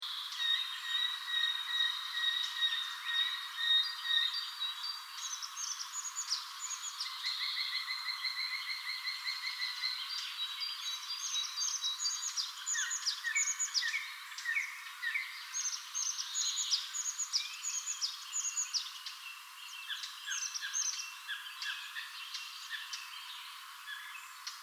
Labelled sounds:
Song Thrush (Turdus philomelos)
- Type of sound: aberrant, song
- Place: Naturpark Stromberg-Heuchelberg, Baden-Württemberg, Germany
- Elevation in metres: 260
- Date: 2012-04-16